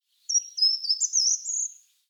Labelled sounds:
Short-toed Treecreeper (Certhia brachydactyla)
- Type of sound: song
- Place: Frankfurt am Main, Darmstadt, Hessen, Germany
- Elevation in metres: 140
- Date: 2021-04-24 13:30